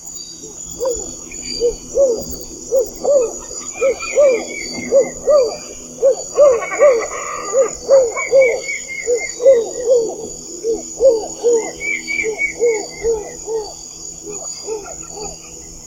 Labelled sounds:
White-crowned Hornbill (Berenicornis comatus)
- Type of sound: call
- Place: Tenegang tributary, Lower Kinabatangan River, Sabah, Borneo, Malaysia
- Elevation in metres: 10
- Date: 2015-01-11 15:00